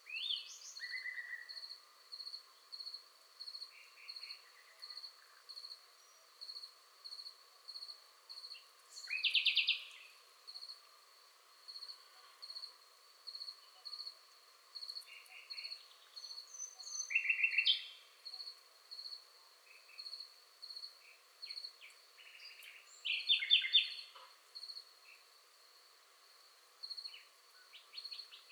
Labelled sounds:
Common Nightingale (Luscinia megarhynchos)